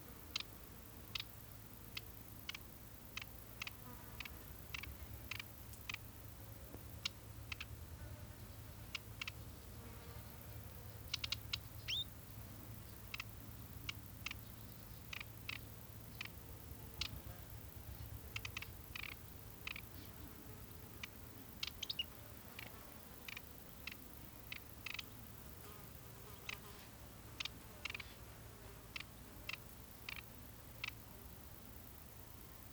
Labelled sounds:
Sedge Warbler (Acrocephalus schoenobaenus)